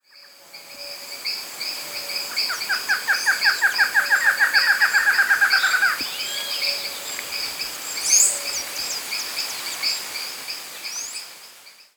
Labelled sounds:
Barred Antshrike (Thamnophilus doliatus)
- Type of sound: song
- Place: Route de Guatemala (Kourou), French Guiana
- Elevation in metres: 10
- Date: 2020-02-21 17:30